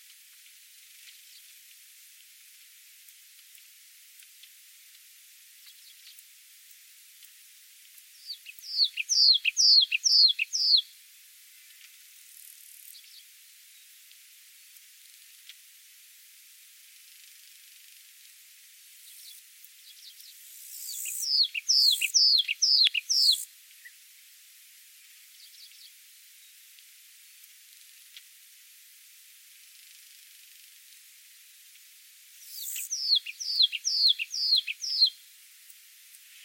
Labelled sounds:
Golden-breasted Bunting (Emberiza flaviventris)